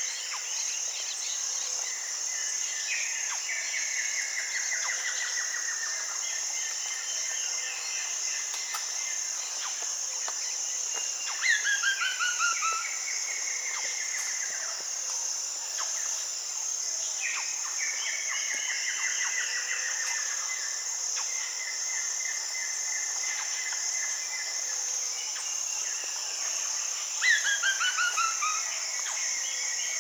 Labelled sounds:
Rufous Twistwing (Cnipodectes superrufus)
- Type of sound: song